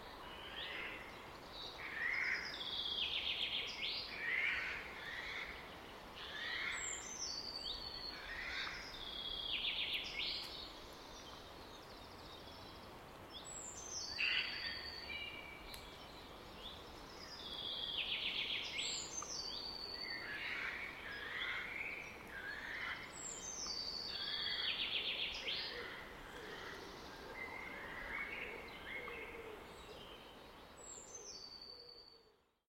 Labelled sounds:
Eurasian Jay (Garrulus glandarius)
- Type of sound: call